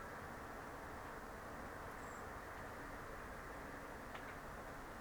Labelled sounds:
Common Blackbird (Turdus merula)
- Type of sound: nocturnal flight call
- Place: Minnertsga, Waadhoeke, Friesland, Netherlands
- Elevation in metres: 0
- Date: 2021-10-26 06:30